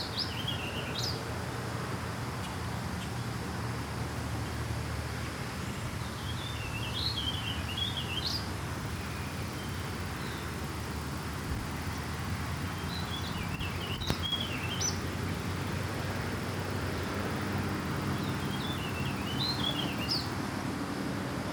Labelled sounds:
Warbling Vireo (Vireo gilvus)
- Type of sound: "dawn" song